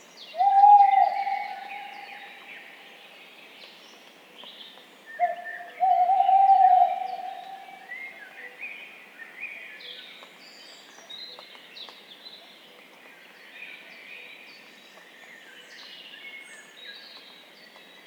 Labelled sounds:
Tawny Owl (Strix aluco)
- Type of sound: song